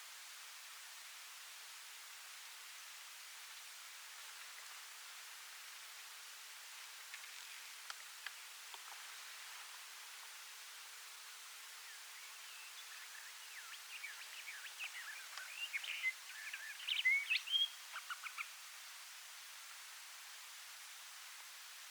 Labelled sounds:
Grey Thrasher (Toxostoma cinereum)
- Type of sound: song